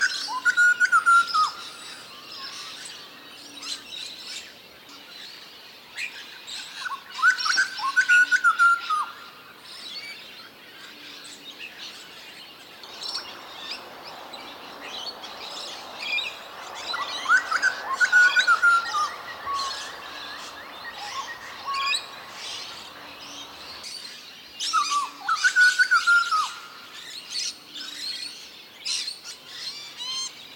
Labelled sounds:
Grey Butcherbird (Cracticus torquatus)
- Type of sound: call
- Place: Tura Beach, New South Wales, Australia
- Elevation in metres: 80
- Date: 2015-12-14 07:00
- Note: intervals between vocalizations shortened, in eucalypt forest